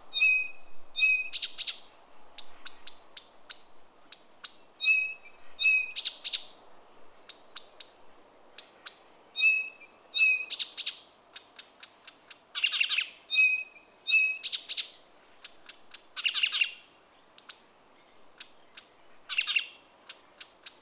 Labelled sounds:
Blyth's Reed Warbler (Acrocephalus dumetorum)